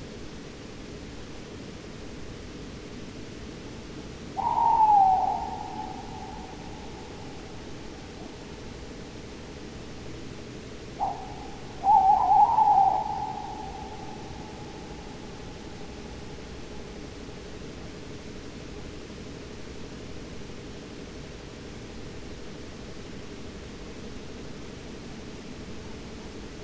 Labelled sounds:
Tawny Owl (Strix aluco)
- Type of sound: song